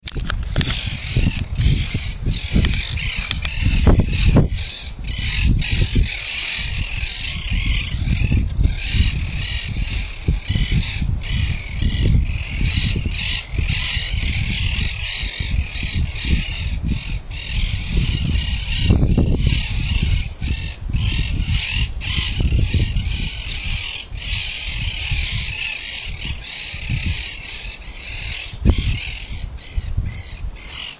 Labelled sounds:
Monk Parakeet (Myiopsitta monachus)
- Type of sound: call
- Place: Banhado do Maçarico region, Rio Grande, Rio Grande do Sul, Brazil
- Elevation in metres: 8
- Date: 2011-06-18 15:00
- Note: Near eucalyptus grove